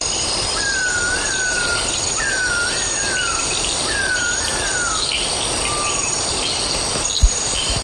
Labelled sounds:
Sri Lanka Bay Owl (Phodilus assimilis)
- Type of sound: call
- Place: Kudawa, Sinharaja, Sri Lanka
- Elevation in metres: 300
- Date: 2020-03-19 04:00